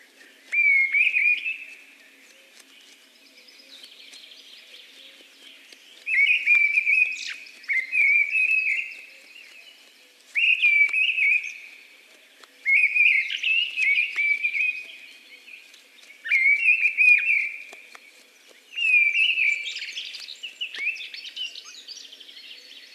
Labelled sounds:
Mistle Thrush (Turdus viscivorus)
- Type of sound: song